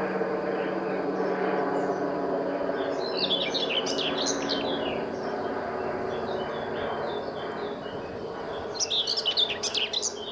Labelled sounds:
Common Whitethroat (Curruca communis)